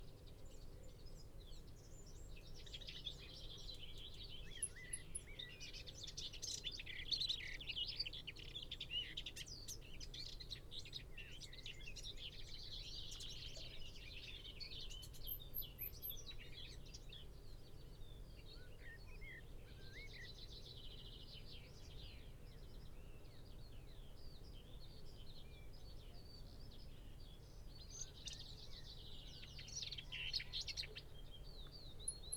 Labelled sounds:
Lesser Whitethroat (Curruca curruca)
- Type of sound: song, subsong
- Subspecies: curruca
- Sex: male
- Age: adult
- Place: Ryedale District, (near Helperthorpe), North Yorkshire, England, United Kingdom
- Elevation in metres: 100
- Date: 2022-04-29 06:43